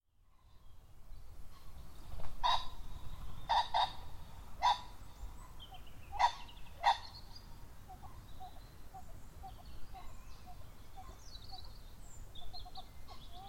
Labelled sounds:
Common Pheasant (Phasianus colchicus)
- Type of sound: call
- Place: Ozzano dell'Emilia, Città Metropolitana di Bologna, Emilia-Romagna, Italy
- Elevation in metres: 180
- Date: 2016-02-09 17:30